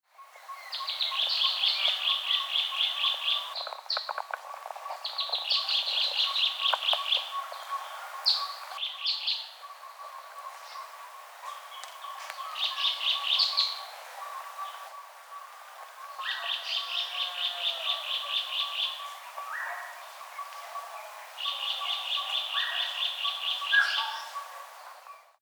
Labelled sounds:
Buff-throated Apalis (Apalis rufogularis)
- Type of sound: song
- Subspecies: nigrescens
- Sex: female, male
- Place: Nykaweri Forest, Narok County, Kenya
- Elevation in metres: 1800
- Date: 2017-03-24 11:30
- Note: Different bird to other recording of this species at this location/date